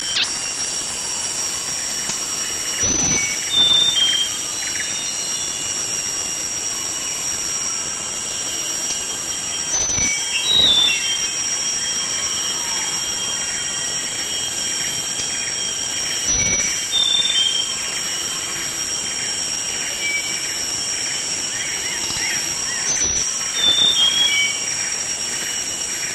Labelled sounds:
Grey-chested Jungle Flycatcher (Cyornis umbratilis)
- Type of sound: song
- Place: Sabah; Danum Valley, near the Bole River, Malaysia
- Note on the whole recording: Previously published on AVoCet as AV5581. Certainty: 100%. ID determined by: not specifically indicated; recordist normally sees birds recorded and indicates if any question. GPS: rough estimate from Google Earth. Recorded September 1990